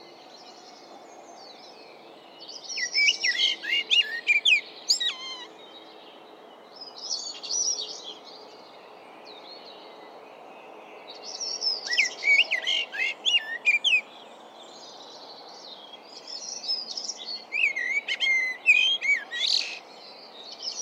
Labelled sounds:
Common Blackbird (Turdus merula)
- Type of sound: song